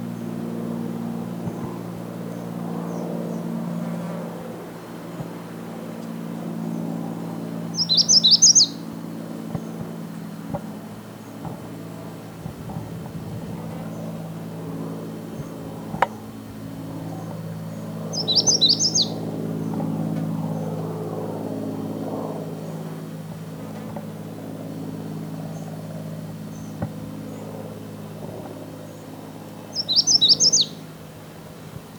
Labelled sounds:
Magnolia Warbler (Setophaga magnolia)
- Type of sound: song